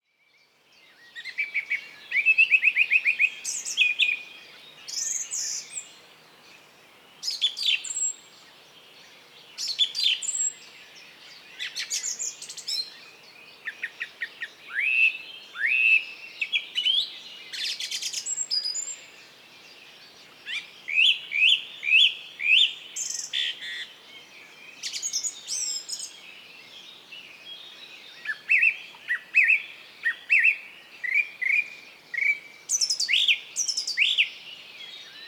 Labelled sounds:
Song Thrush (Turdus philomelos)
- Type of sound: song
- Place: Gmina Kamienna Góra (near Janiszów), kamiennogórski, Dolnośląskie, Poland
- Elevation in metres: 480
- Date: 2021-06-05 05:35